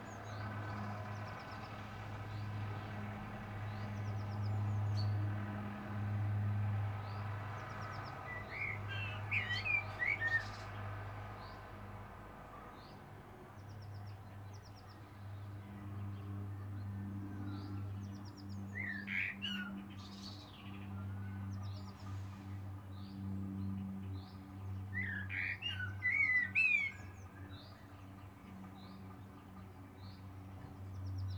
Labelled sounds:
Common Blackbird (Turdus merula)
- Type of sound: song